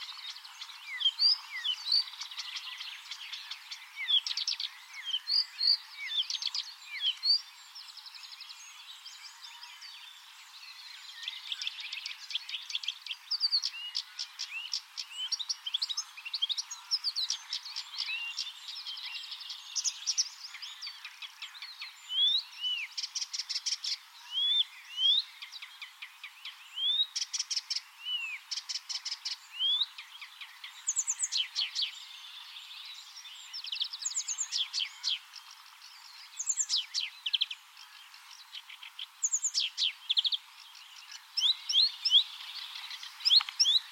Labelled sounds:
Blyth's Reed Warbler (Acrocephalus dumetorum)
- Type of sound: song